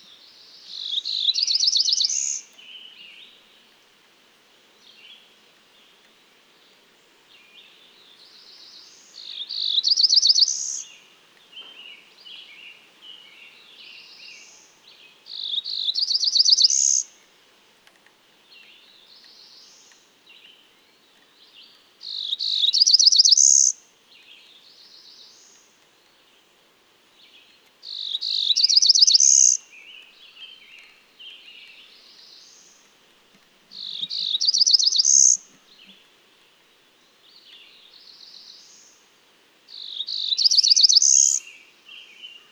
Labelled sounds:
Cerulean Warbler (Setophaga cerulea)
- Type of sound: song